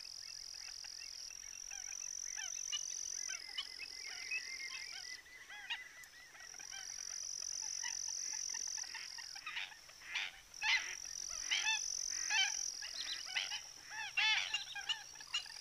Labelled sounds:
Black-winged Stilt (Himantopus himantopus)